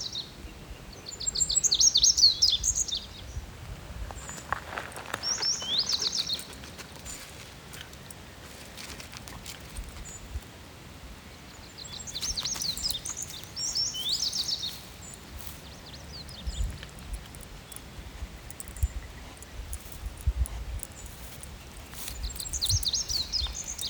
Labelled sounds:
Lazuli Bunting (Passerina amoena)
- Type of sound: song